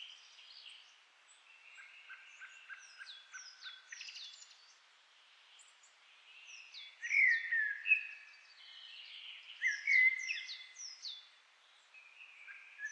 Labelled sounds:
Common Blackbird (Turdus merula)
- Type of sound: song